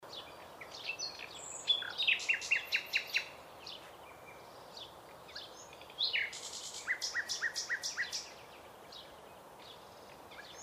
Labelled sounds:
Common Nightingale (Luscinia megarhynchos)
- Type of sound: song
- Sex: male
- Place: parque del alamillo, sevilla, andalucía, Spain
- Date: 2015-04-15